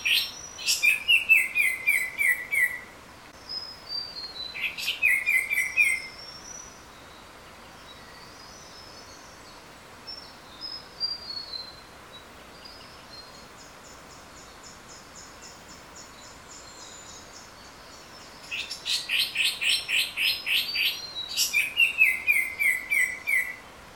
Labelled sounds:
Penan Bulbul (Alophoixus ruficrissus)